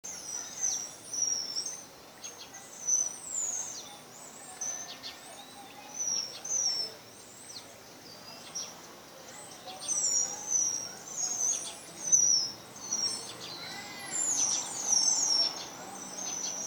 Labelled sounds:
Bronzed Cowbird (Molothrus aeneus)
- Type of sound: call
- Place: Santa Rita de Copán, Honduras
- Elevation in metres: 650
- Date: 2014-11-24 14:00
- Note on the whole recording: A large group (Aprox. 100 individuals) was roosting on a tree and vocalizing